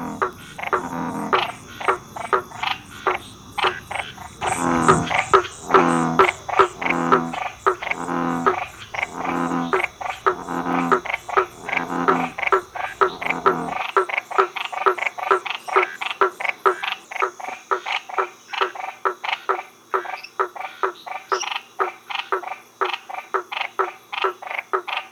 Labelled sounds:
Fuscous-blotched Treefrog (Scinax fuscovarius)
- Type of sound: territorial call